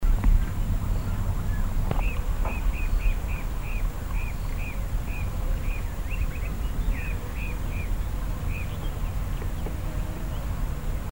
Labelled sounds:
Brown-crested Flycatcher (Myiarchus tyrannulus)
- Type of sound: song
- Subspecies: tyrannulus
- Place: Cano Clarin Viejo, Palermo, Isla de Salamanca, Magdalena, Colombia
- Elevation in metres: 2
- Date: 2001-05-15 07:30